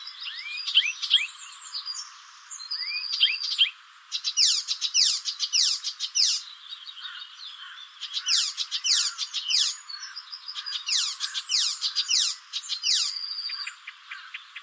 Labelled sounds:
Icterine Warbler (Hippolais icterina)
- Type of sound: song